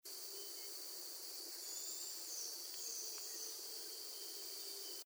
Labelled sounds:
Spot-crowned Woodcreeper (Lepidocolaptes affinis)
- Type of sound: song
- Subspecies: lignicida
- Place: Tamaulipas, Rancho del Cielo, Mexico
- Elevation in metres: 1100
- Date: 1989-08-13
- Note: Natural song. Very poor quality (but a very unpredictable vocalization!)